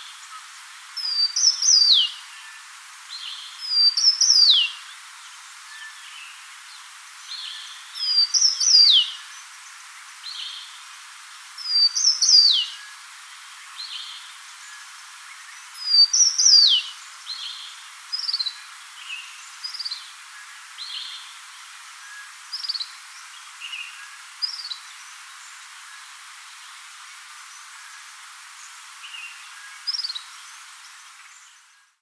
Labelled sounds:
Mountain Wagtail (Motacilla clara)